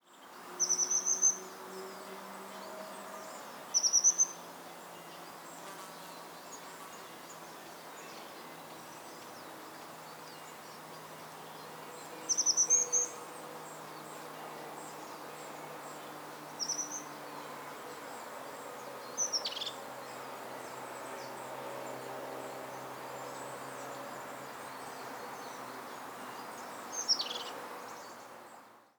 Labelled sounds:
European Crested Tit (Lophophanes cristatus)
- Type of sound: call
- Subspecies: weigoldi
- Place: Puerto de Navacerrada, Cercedilla, Comunidad de Madrid, Spain
- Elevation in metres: 1800
- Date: 2016-08-19 12:30
- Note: Same bird as XC349256. High-pass filtered (1000Hz, 6dB)